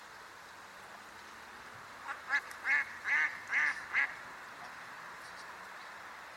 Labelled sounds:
Mallard (Anas platyrhynchos)
- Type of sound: call
- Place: Genneper Parken, Eindhoven, Noord-Brabant, Netherlands
- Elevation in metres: 20
- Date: 2021-09-22 12:36